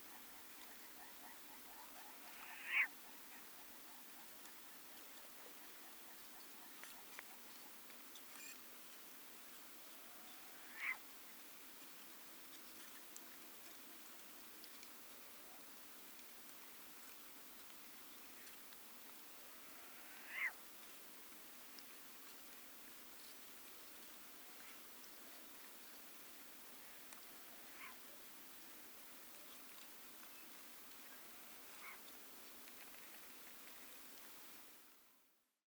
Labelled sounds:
Short-eared Owl (Asio flammeus)